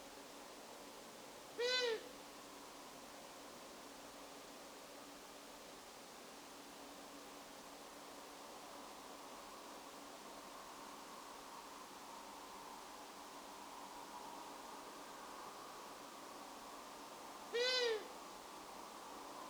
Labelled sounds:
Long-eared Owl (Asio otus)
- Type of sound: song
- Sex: female
- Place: Hov, Uppsala, Uppsala län, Sweden
- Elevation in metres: 30
- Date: 2024-03-12 22:45